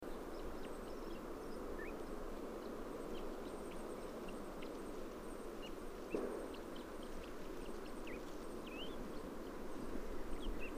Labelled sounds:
Red Crossbill (Loxia curvirostra)
- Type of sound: song
- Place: China Beach, Vancouver Island, British Columbia, Canada
- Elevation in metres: 0
- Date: 2014-07-20 14:30
- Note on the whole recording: very quiet song - this was recorded at close range (~10 m) and the volume coming from the bird was very low